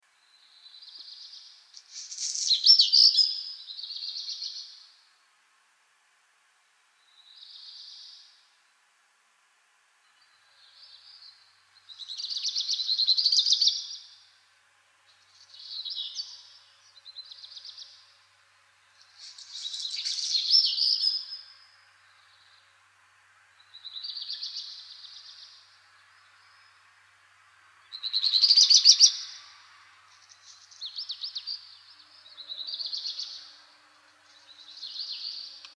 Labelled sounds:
Black Redstart (Phoenicurus ochruros)
- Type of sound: song
- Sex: male
- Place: Arrondissement de Clermont-Ferrand (near Royat), Puy-de-Dôme, Auvergne-Rhône-Alpes, France
- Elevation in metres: 480
- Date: 2020-07-02 05:00